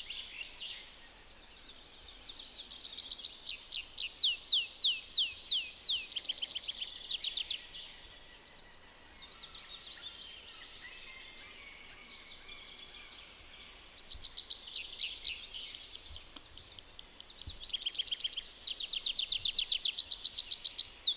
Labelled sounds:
Tree Pipit (Anthus trivialis)
- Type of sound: song